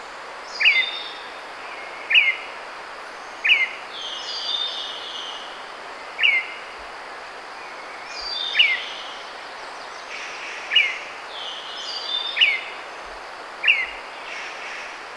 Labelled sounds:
Grey-breasted Wood Wren (Henicorhina leucophrys)